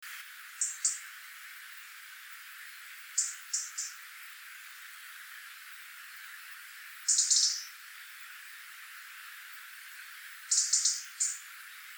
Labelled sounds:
European Robin (Erithacus rubecula)
- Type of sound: call
- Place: Augsburg, Siebentischwald, east of past Behringer Hof, Germany
- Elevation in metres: 500
- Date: 2017-08-15 05:00
- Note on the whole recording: "'ticking' call" -- in mixed forest -- sound was trapped [NO bird seen!!] ..habi:'TANE.a-TÜ-REWE' ---- this is a 4 days lasting try to record birds in moult -...i fastened my recorder on a little tree, in a seldom of humans entered place in mixed forest -- ...sorry for the 'not so nice' acustis-noise-polution: this is a waterfall of river Lech -- ( ...and cars and train of some km's away routs)